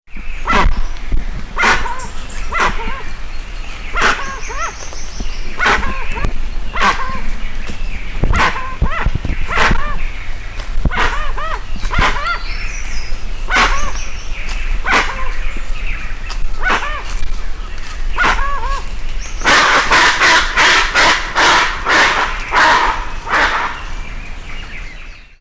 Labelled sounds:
Dusky-legged Guan (Penelope obscura)
- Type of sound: song
- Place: Hotel Donati, Itatiaia NP, Rio de Janeiro state, Brazil
- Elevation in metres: 950
- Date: 2003-10-27